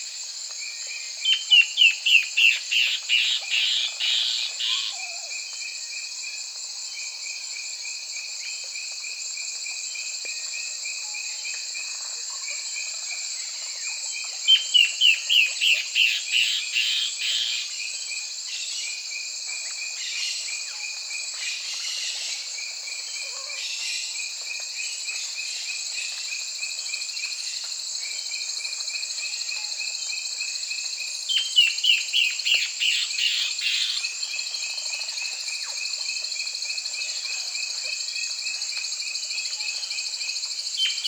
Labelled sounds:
Peruvian Warbling Antbird (Hypocnemis peruviana)
- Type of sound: song
- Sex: male
- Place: Reserva Natural Palmarí, Rio Javarí, AM, Brazil
- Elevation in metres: 80
- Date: 2018-10-14 07:00